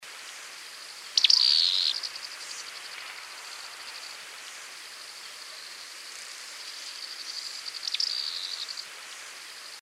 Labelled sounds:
Yellow-billed Tit-Tyrant (Anairetes flavirostris)
- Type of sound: song
- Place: Parque Eólico Qollpana, Pocona, Cochabamba, Bolivia
- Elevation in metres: 2730
- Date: 2021-02-22 18:20
- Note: DCB 828-2